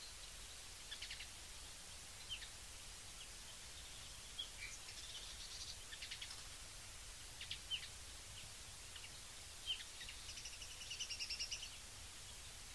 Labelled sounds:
Common Linnet (Linaria cannabina)